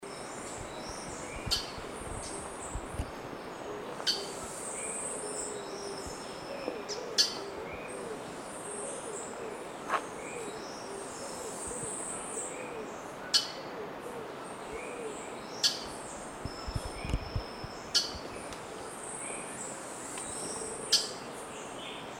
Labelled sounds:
Puerto Rican Oriole (Icterus portoricensis)
- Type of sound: call
- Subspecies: portoricensis
- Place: Casa Cubuy, El Yunque NP, Puerto Rico
- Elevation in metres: 400
- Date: 2009-04-04 07:15
- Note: Calls from pair in response to playback